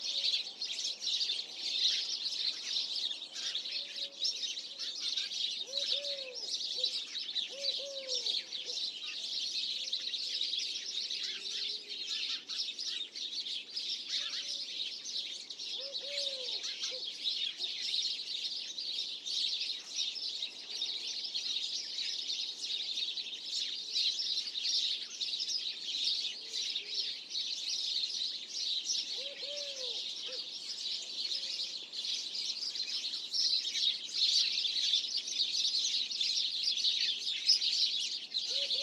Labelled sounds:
House Sparrow (Passer domesticus)
- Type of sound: call
- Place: Arrondissement de Nantes (near La Chapelle-sur-Erdre), Loire-Atlantique, Pays de la Loire, France
- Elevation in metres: 30
- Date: 2023-10-01 08:00
- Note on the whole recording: In a Laurel